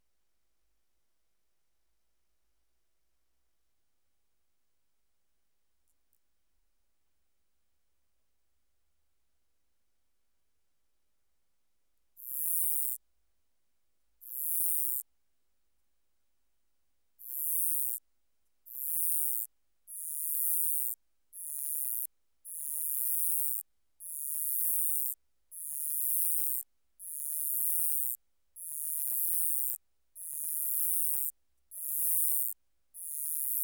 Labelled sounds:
Rough Saddle Bush-cricket (Uromenus rugosicollis)
- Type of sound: calling song